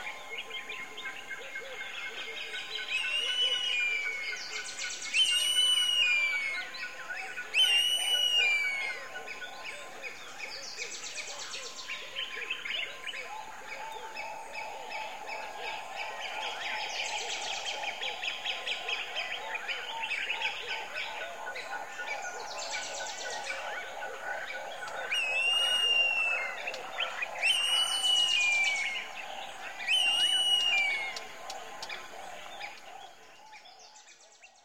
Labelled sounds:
Long-tailed Hawk (Urotriorchis macrourus)
- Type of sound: call